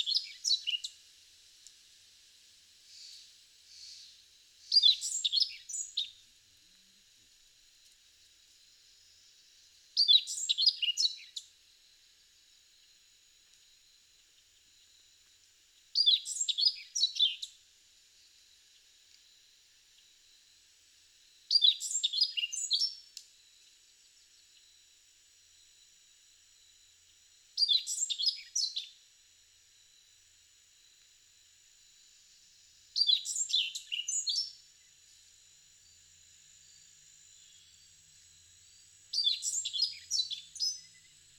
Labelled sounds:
Orange-billed Nightingale-Thrush (Catharus aurantiirostris)
- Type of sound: song